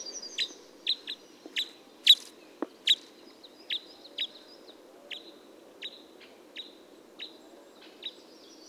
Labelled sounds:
Red Crossbill (Loxia curvirostra)